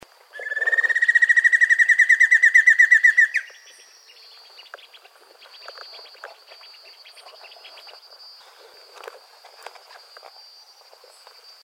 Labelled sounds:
Giant Antshrike (Batara cinerea)
- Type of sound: song
- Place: Ridge between Pulquina and Saipina, Santa Cruz dept., Bolivia
- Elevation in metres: 1750
- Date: 2010-09-15 08:45